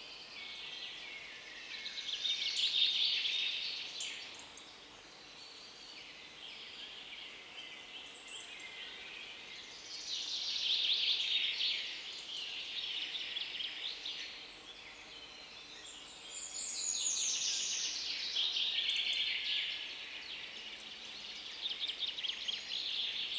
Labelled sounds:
Eurasian Treecreeper (Certhia familiaris)
- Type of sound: song